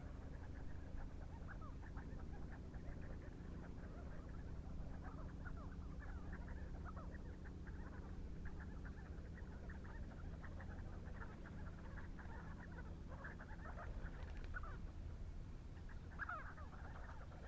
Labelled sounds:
Spotted Sandgrouse (Pterocles senegallus)
- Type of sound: call